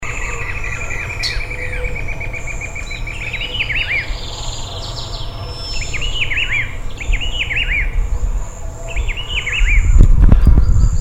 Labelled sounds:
Rufous-browed Peppershrike (Cyclarhis gujanensis)
- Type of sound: song
- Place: Parque Nacional Natural Macuira, Colombia
- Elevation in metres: 500
- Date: 2005-07-05 08:00